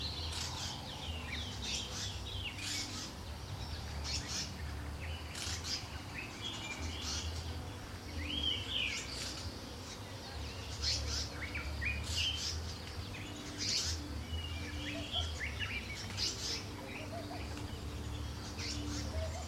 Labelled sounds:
African Paradise Flycatcher (Terpsiphone viridis)
- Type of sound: song
- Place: Rustenburg, Bojanala, North West, South Africa
- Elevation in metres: 1100
- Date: 2014-12-27 15:30
- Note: A pair of these birds seen in a suburban garden in summer